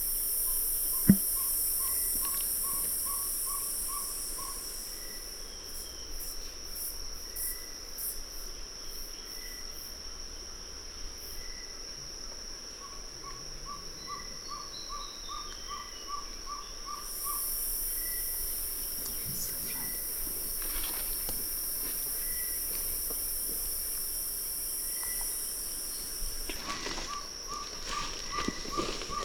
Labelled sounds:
Bar-tailed Trogon (Apaloderma vittatum)
- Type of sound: song